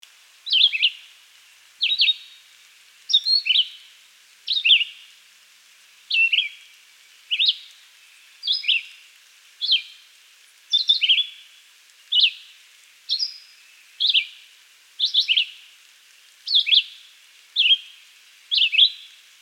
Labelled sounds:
Red-eyed Vireo (Vireo olivaceus)
- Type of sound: song
- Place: North Shore, Madeline Island, Ashland, Wisconsin, United States
- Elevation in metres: 200
- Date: 2013-06-22 11:03
- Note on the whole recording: Singing from canopy along gravel road. Overcast with light rain. Recorded with homemade parabolic reflector and Olympus LS-10S